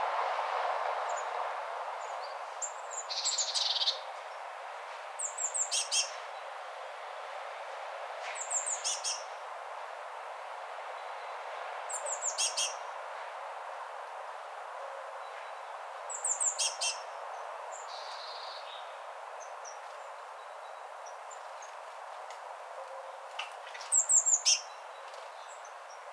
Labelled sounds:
Eurasian Blue Tit (Cyanistes caeruleus)
- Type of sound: call